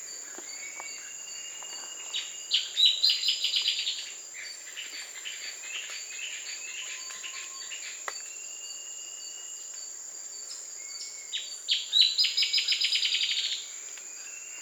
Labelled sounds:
Striated Antbird (Drymophila devillei)